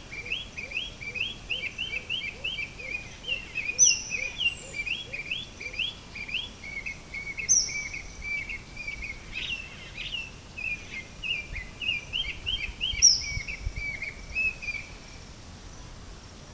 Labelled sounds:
African Thrush (Turdus pelios)
- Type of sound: song